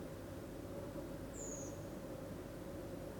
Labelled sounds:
Redwing (Turdus iliacus)
- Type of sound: nocturnal flight call
- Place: Plaça Vila VNG - Catalunya, Spain
- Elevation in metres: 20
- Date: 2020-10-28 03:48